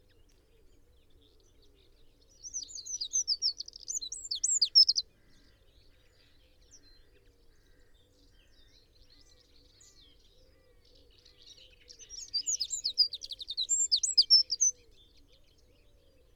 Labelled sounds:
Eurasian Wren (Troglodytes troglodytes)
- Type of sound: song
- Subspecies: troglodytes
- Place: Ryedale District, (near Helperthorpe), North Yorkshire, England, United Kingdom
- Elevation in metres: 80
- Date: 2019-07-15 05:36